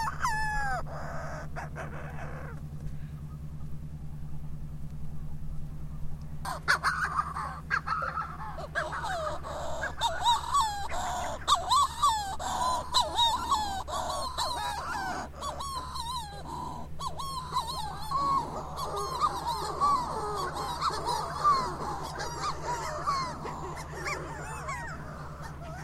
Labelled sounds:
Manx Shearwater (Puffinus puffinus)
- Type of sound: call